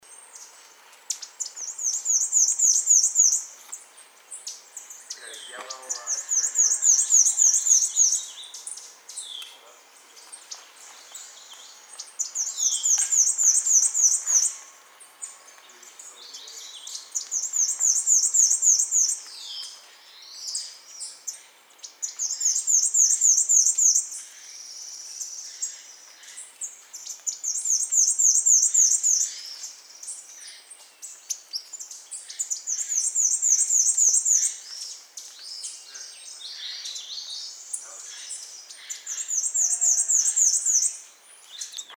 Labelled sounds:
Grey-mantled Wren (Odontorchilus branickii)
- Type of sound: song
- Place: Below Alto Mayo mirador, San Martin, Peru
- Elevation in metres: 1700
- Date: 2013-06-16 09:00
- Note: Response to playback from an unseen bird with a huge mixed-species flock about 8-10m up in canopy of a moderate-stature tree in subtropical cloudforest